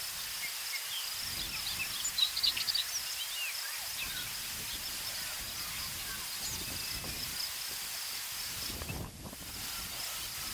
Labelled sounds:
Bobolink (Dolichonyx oryzivorus)
- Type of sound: song
- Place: Croton Point Park, Croton-on-Hudson, Westchester County, New York, United States
- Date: 2015-05-26 18:20
- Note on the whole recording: Very heavy wind; more of the same males singing and flying; poor recording due to wind